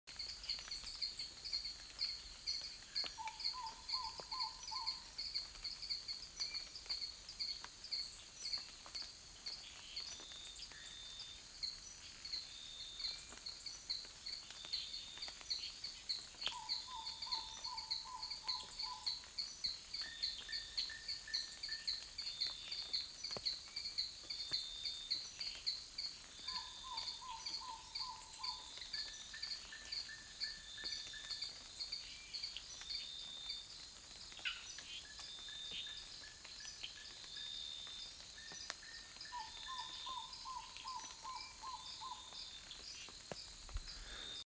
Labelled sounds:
Rainforest Scops Owl (Otus rutilus)
- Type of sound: song
- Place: Vohiparara Section, Ranomafana National Park, Madagascar
- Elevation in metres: 1100
- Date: 2021-01-13 18:40
- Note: Spinomantis aglavei (awesome frog) calling in the background